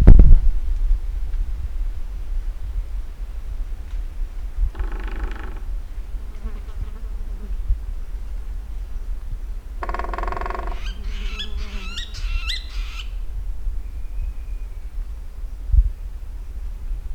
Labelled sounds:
Yellow-fronted Woodpecker (Melanerpes flavifrons)